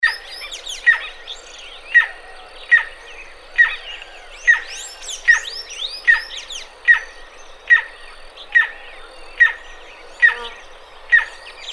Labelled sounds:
Scarlet-throated Tanager (Compsothraupis loricata)
- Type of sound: chamado
- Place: Área Rural, Potengi-CE, Ceará, Brazil
- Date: 2015-02-16 05:30
- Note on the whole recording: remarks:Canto Matinal; perch-height:0m; habitat:Campo aberto; recorder:Sony PCM-M10; microphone:Sennheiser ME-066; weather:Nublado